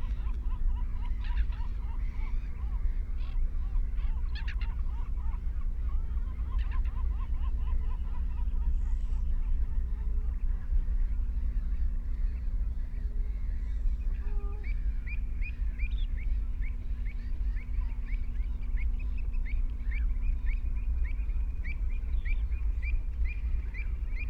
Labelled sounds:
Black-headed Gull (Chroicocephalus ridibundus)